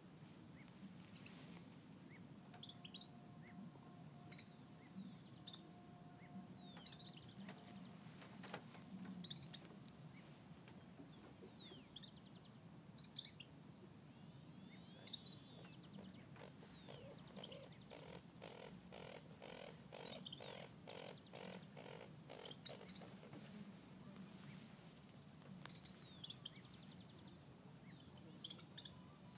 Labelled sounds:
Bogota Rail (Rallus semiplumbeus)
- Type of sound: song